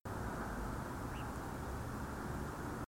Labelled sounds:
European Nightjar (Caprimulgus europaeus)
- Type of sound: nocturnal flight call
- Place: Mouroux, Seine-et-Marne, Île-de-France, France
- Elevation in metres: 140
- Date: 2021-05-03 03:30